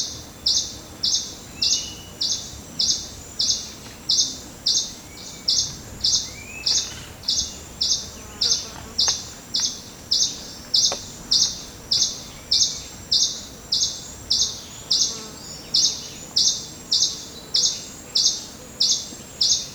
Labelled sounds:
Long-billed Hermit (Phaethornis longirostris)
- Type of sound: song